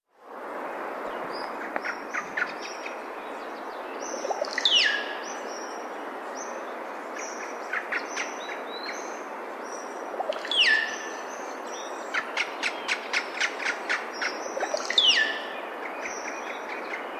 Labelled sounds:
Russet-backed Oropendola (Psarocolius angustifrons)
- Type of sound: call, song
- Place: Villa Rica Coffee plantations, Pasco, Peru
- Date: 2008-08-02 08:00
- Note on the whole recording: ID certainty 90%. (Archiv. tape 535 side A track 151 seq. A)